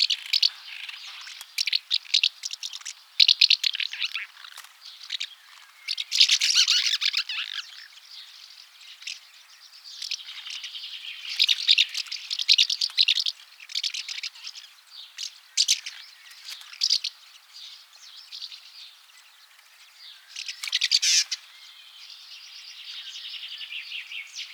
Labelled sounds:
Common House Martin (Delichon urbicum)